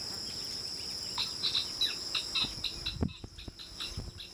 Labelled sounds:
African Reed Warbler (Acrocephalus baeticatus)
- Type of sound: song
- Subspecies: cinnamomeus
- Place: Kisumu Lake Victoria, Kenya
- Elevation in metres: 1100
- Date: 2023-04-15 09:30